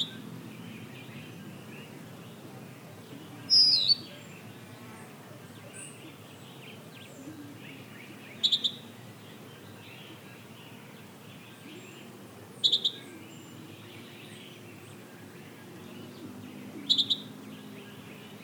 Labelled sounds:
Antillean Euphonia (Chlorophonia musica)